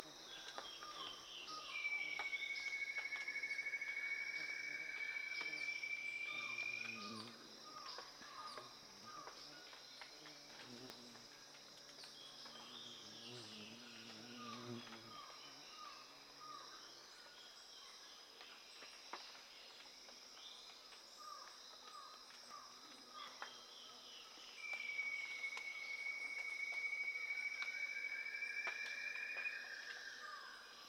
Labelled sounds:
Rufous-capped Antthrush (Formicarius colma)
- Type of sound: song
- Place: East of Los Indios, Federico Roman, Pando Department, Bolivia
- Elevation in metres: 160
- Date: 2021-08-25 07:07